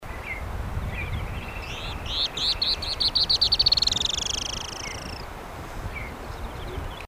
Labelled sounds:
Junin Canastero (Asthenes virgata)
- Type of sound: song
- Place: Abra Malaga, Peru
- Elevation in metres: 3700
- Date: 2008-12-04 15:00